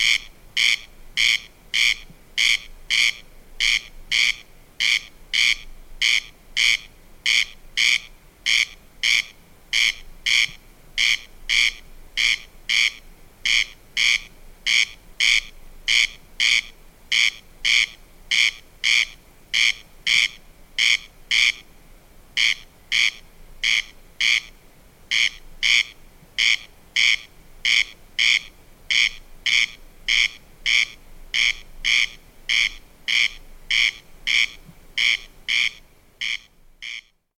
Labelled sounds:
Corn Crake (Crex crex)
- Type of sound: song